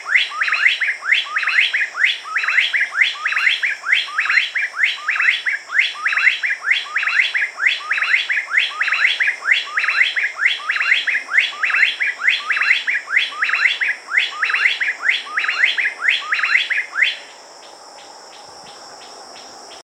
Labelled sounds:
Stone Partridge (Ptilopachus petrosus)
- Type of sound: song